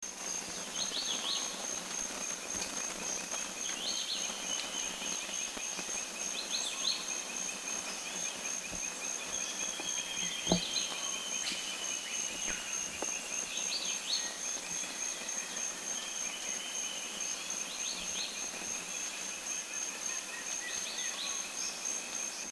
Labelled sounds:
Dusky-capped Greenlet (Pachysylvia hypoxantha)
- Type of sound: song
- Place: Purus River, Boca do Acre, State of Amazonas, Brazil
- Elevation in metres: 150
- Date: 2017-06-25 06:30
- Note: FCF02178 - Fonoteca Casa da Floresta